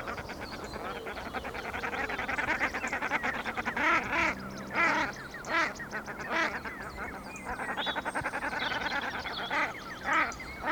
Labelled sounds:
Common Shelduck (Tadorna tadorna)
- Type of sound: call